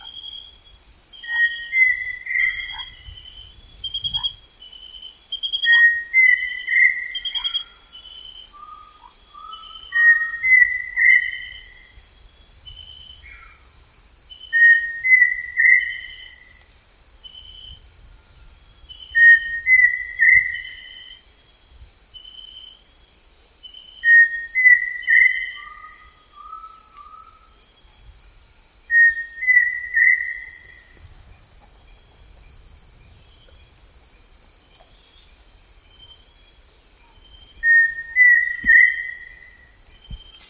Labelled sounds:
Pheasant Cuckoo (Dromococcyx phasianellus)
- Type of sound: song
- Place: Ass. San Luis, San Ignacio, José Miguel de Velasco, Santa Cruz Department, Bolivia
- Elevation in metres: 220
- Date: 2020-10-28 05:11